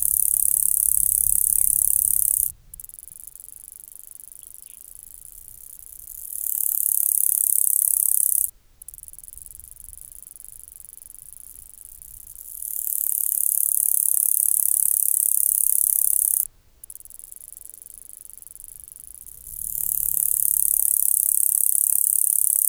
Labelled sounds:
Heath Bushcricket (Gampsocleis glabra)
- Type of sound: calling song